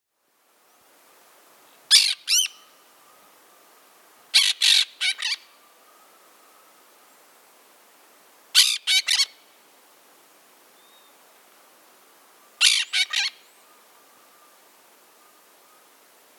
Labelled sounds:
Peach-fronted Parakeet (Eupsittula aurea)
- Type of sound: call
- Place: Estancia Caparu, Santa Cruz, Bolivia
- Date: 2005-05-10